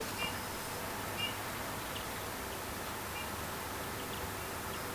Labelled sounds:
Eurasian Bullfinch (Pyrrhula pyrrhula)
- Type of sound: call, trumpeter call of ssp. pyrrhula
- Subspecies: pyrrhula
- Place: Coburg (near Dörfles-Esbach), Oberfranken, Bayern, Germany
- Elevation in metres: 320
- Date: 2015-11-04 13:30